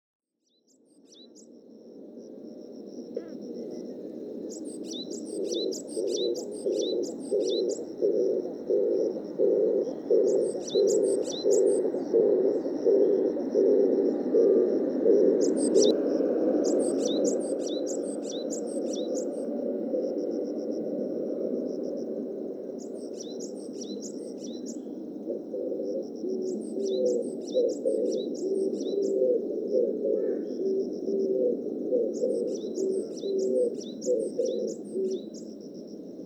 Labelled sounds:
Oriental Turtle Dove (Streptopelia orientalis)
- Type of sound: song
- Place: Ishigaki-jima, central region, Japan
- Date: 2015-05-26 13:30